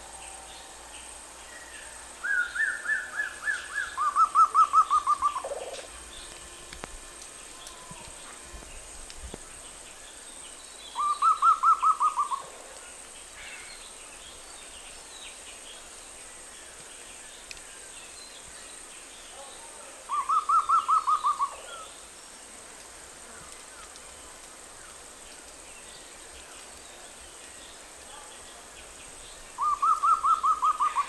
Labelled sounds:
Coquerel's Coua (Coua coquereli)